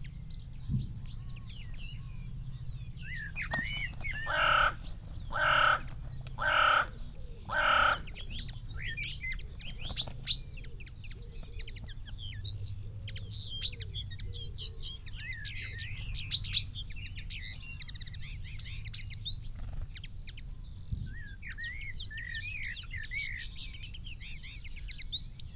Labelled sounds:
Carrion Crow (Corvus corone)